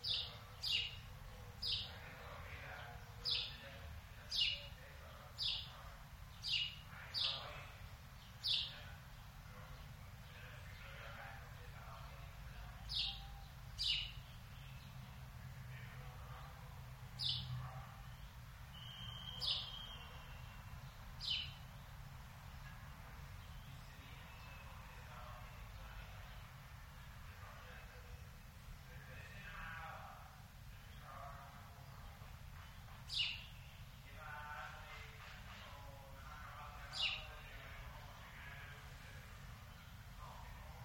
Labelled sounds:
House Sparrow (Passer domesticus)